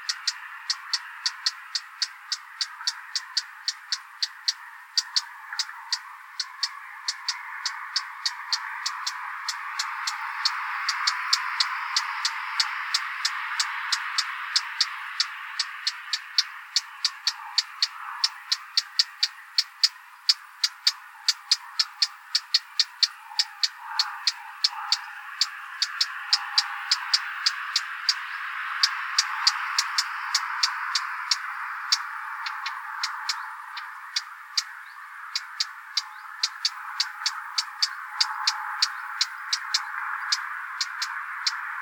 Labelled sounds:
Eurasian Blackcap (Sylvia atricapilla)
- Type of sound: alarm call